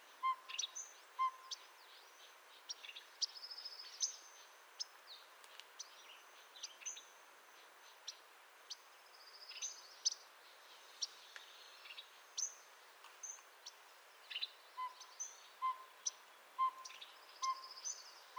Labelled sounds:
Northern Pygmy Owl (Glaucidium californicum)
- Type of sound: song